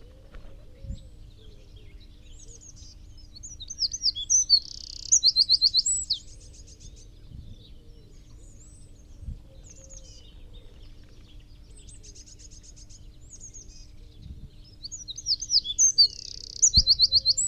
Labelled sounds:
Eurasian Wren (Troglodytes troglodytes)
- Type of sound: song